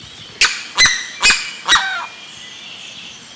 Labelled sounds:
Band-tailed Guan (Penelope argyrotis)
- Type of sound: alarm call
- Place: Finca Monteverde at Olinda II, Merida, Venezuela
- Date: 2000-07-26 06:00
- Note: ID certainty 100%. (Archiv. tape 112 side B track 2 seq. C)